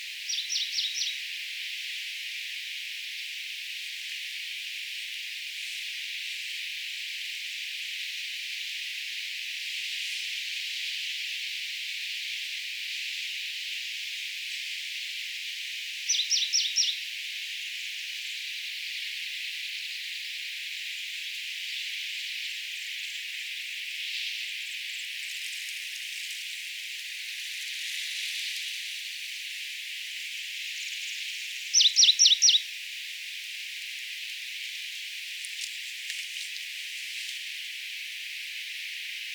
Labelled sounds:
Dusky Warbler (Phylloscopus fuscatus)
- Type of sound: song